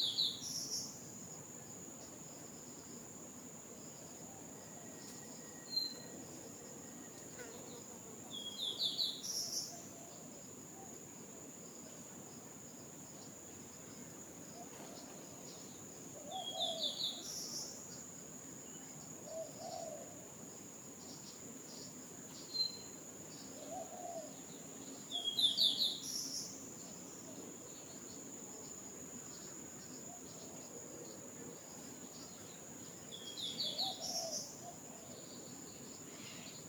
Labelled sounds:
Blue-and-white Flycatcher (Cyanoptila cyanomelana)
- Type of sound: song